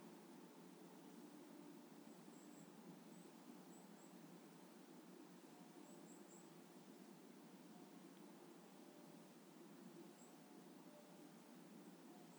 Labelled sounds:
Goldcrest (Regulus regulus)
- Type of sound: call